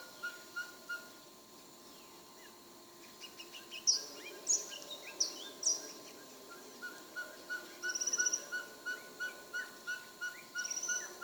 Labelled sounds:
Ferruginous Pygmy Owl (Glaucidium brasilianum)
- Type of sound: call